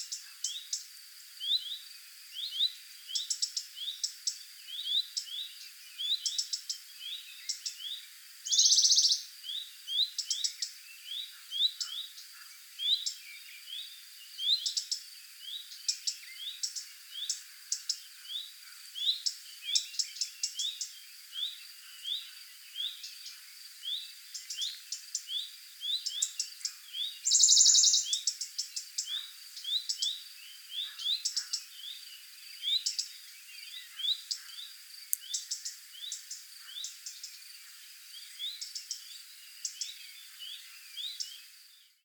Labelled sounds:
Common Redstart (Phoenicurus phoenicurus)
- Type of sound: call